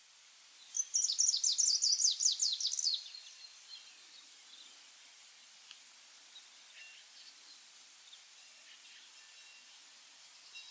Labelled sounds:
Greenish Warbler (Phylloscopus trochiloides)
- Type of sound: song
- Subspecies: viridanus
- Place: Gruyères, La Gruyère, Fribourg, Switzerland
- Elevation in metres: 1400
- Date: 2014-06-08 13:30
- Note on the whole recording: Singing vagrant, present for several weeks. Same bird as XC194549